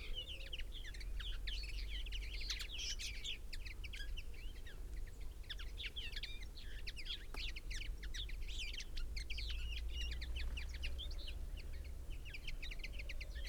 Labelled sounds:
Common Linnet (Linaria cannabina)